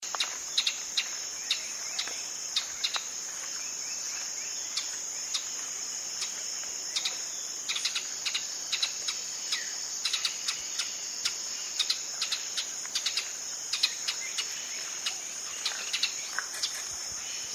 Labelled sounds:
Coraya Wren (Pheugopedius coraya)
- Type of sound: call
- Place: Cabañas Yankuam, Zamora-Chinchipe, Ecuador
- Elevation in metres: 1040
- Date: 2015-11-16 10:00
- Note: Along the road in road-side scrub with big forest around